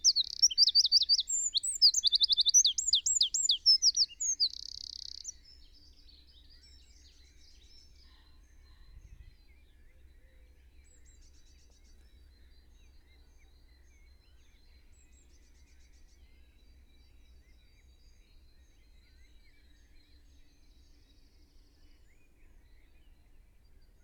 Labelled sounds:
Eurasian Wren (Troglodytes troglodytes)
- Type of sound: song